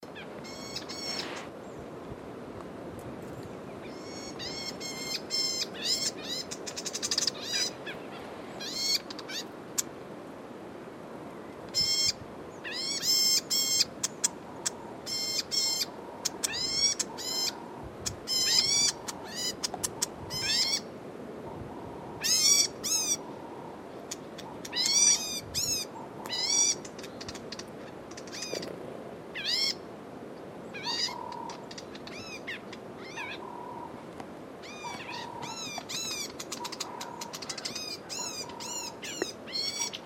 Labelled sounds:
Lazy Cisticola (Cisticola aberrans)
- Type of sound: call
- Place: Port Alfred, Western District, Eastern Cape, South Africa
- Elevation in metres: 110
- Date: 2017-07-04 10:00
- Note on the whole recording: A small flock of about 4 seen and heard calling from shrubs on the roadside in the early morning